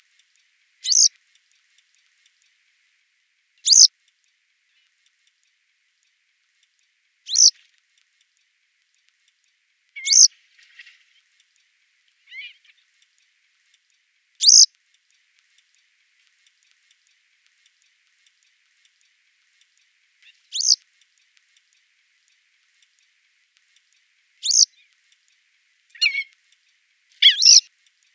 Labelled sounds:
Western Yellow Wagtail (Motacilla flava)
- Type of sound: call
- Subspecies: cinereocapilla
- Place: Diaccia Botrona marsh, Castiglione della Pescaia, Italy
- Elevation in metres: 0
- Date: 2013-06-19 08:00